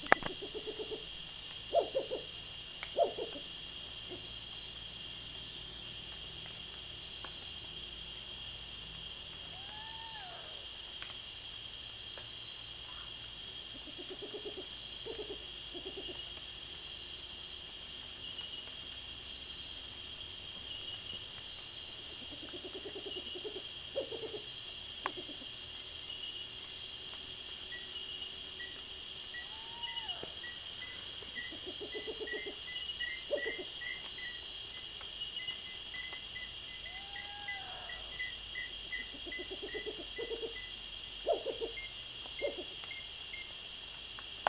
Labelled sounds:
Mottled Owl (Strix virgata)
- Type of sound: call
- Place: Rancho Naturalista, Costa Rica
- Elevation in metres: 1000
- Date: 2018-03-08 20:00
- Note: Possible duet between pair